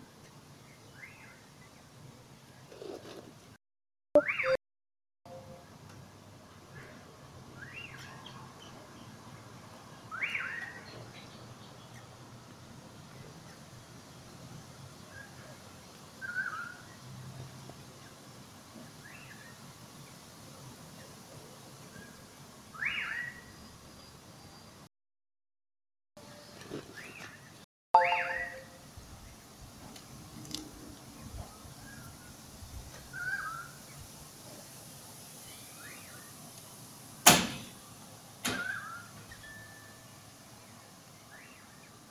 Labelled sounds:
Pied Currawong (Strepera graculina)